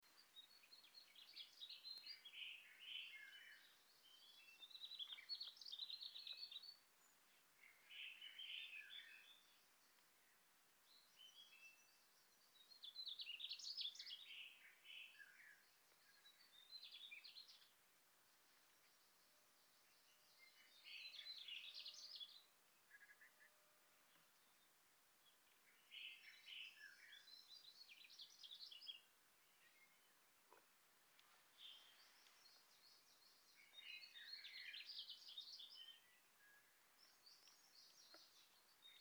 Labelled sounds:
Mugimaki Flycatcher (Ficedula mugimaki)
- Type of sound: subsong
- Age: adult
- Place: 天目山, Hangzhou, Zhejiang, China
- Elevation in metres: 1100
- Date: 2023-05-02 05:45